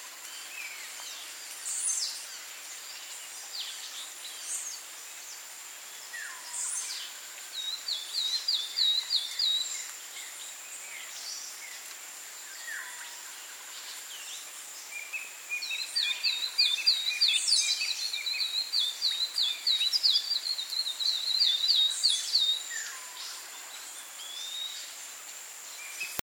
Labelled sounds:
Tropical Gnatcatcher (Polioptila plumbea)
- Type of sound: song